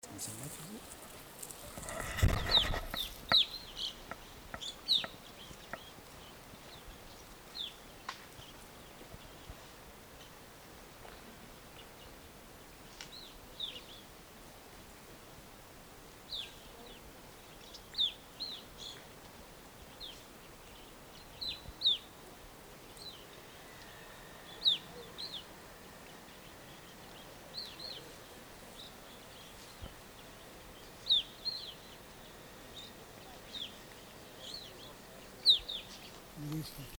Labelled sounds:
Evening Grosbeak (Hesperiphona vespertina)
- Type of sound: call
- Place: Markleeville, Alpine County, California, United States
- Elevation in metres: 1700
- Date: 2019-10-26 10:25